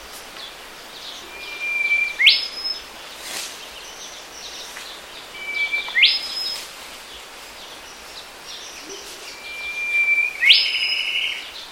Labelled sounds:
Wallacean Whistler (Pachycephala arctitorquis)